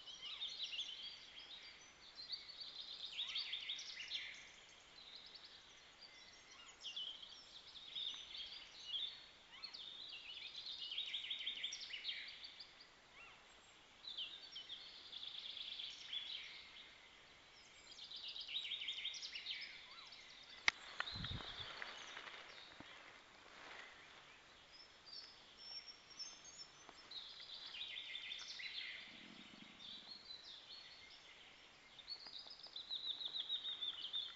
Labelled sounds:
Western Marsh Harrier (Circus aeruginosus)